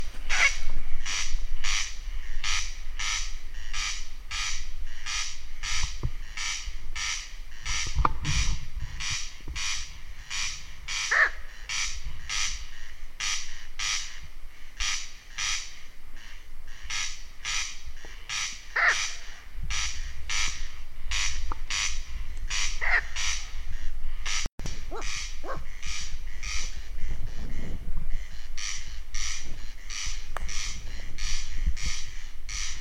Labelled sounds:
Ural Owl (Strix uralensis)
- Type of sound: call
- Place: Gmina Komańcza, sanocki, Województwo podkarpackie, Poland
- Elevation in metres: 440
- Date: 2018-05-30 00:00